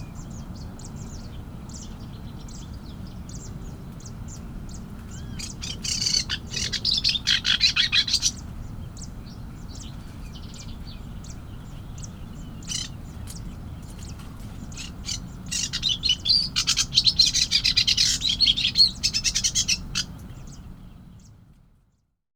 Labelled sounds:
Sedge Warbler (Acrocephalus schoenobaenus)
- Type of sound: song